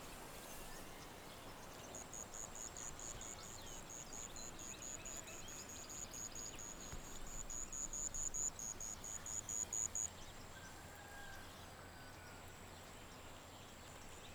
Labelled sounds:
Reed Cricket (Natula averni)
- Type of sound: calling song